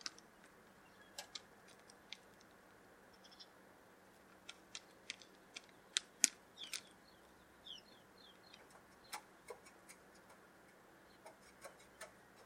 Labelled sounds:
Hooded Crow (Corvus cornix)